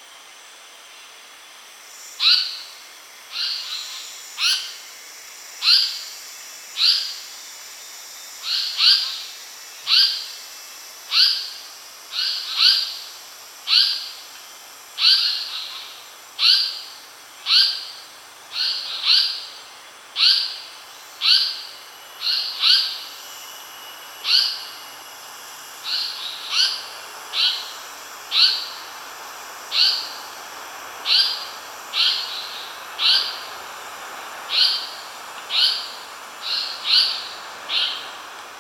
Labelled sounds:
Blyth's Paradise Flycatcher (Terpsiphone affinis)